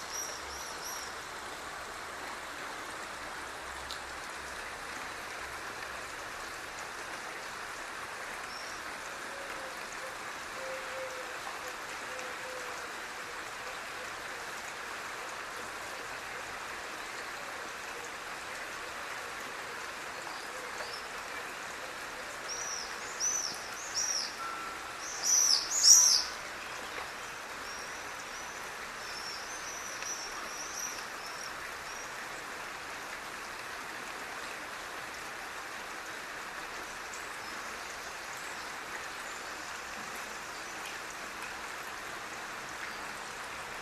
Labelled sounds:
Pallid Swift (Apus pallidus)
- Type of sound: flight call